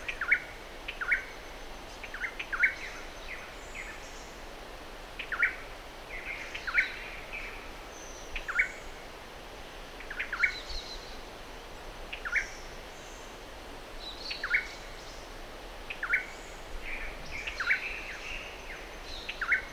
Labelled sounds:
Long-billed Wren (Cantorchilus longirostris)